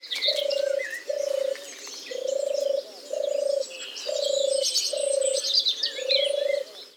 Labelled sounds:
European Turtle Dove (Streptopelia turtur)
- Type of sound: song
- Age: adult
- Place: Wrabness Nature reserve, Essex, England, United Kingdom
- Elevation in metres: 0
- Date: 2022-06-02 08:00
- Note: This was an area of bushes, small trees and scrub